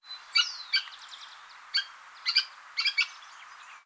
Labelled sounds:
Line-cheeked Spinetail (Cranioleuca antisiensis)
- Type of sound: call
- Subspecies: baroni
- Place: Cruz Conga area, Cajamarca, Peru
- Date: 2008-01-09 08:00
- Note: ID certainty 100%. (Archiv. tape 528 side A track 32 seq. A)